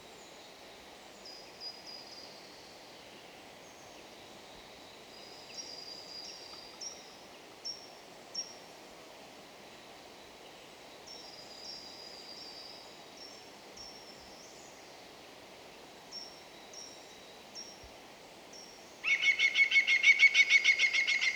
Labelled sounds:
Iberian Green Woodpecker (Picus sharpei)
- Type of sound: song